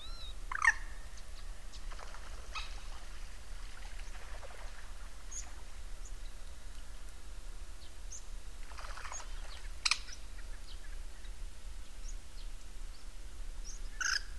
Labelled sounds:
Common Moorhen (Gallinula chloropus)
- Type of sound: call